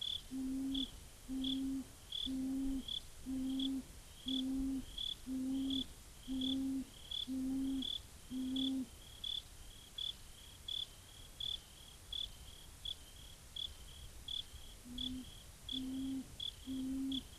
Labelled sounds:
Tawny Frogmouth (Podargus strigoides)
- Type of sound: call